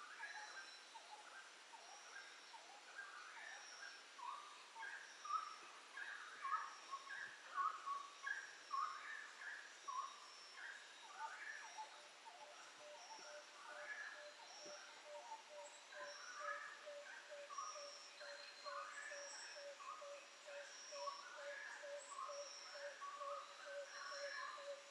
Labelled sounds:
Tawny-bellied Screech Owl (Megascops watsonii)
- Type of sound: song